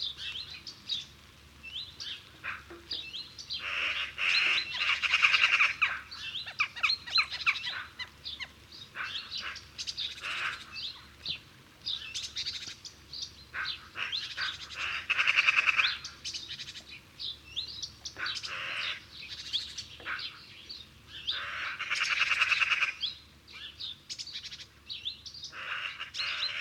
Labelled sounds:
Eurasian Magpie (Pica pica)
- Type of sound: alarm call